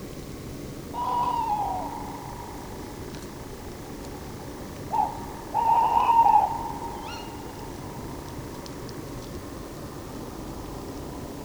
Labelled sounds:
Tawny Owl (Strix aluco)
- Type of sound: call, song
- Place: Arrondissement de Rouen (near Mauny), Seine-Maritime, Normandy, France
- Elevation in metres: 80
- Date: 2022-05-20 01:40